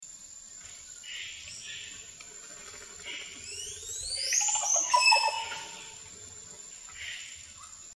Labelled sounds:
Green Oropendola (Psarocolius viridis)
- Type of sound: begging call
- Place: Finca El Porvenir, Puerto Losada, Colombia
- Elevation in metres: 360
- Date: 2017-06-25 10:30
- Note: Bosque tropical húmedo en canopy. Grupos de do o tres individuos usualmente, forrajeando